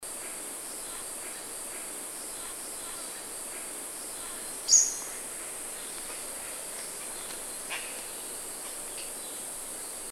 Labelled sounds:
Crimson-rumped Myzomela (Myzomela eichhorni)
- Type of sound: call
- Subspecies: eichhorni
- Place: Kolombangara, Hambere-Camp Prof route 150-300m, New Georgia Group, Western Province, Solomon Islands
- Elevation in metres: 150
- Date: 2015-09-05 06:55
- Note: Single call note. Feeding along the edge of trail